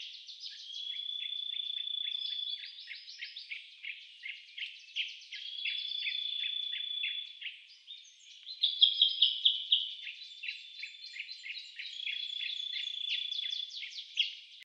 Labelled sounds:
Chestnut-throated Apalis (Apalis porphyrolaema)
- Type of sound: song